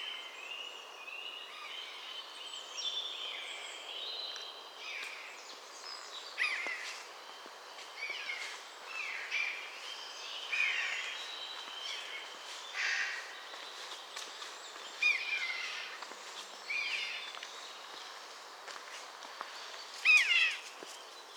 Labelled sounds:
Eurasian Jay (Garrulus glandarius)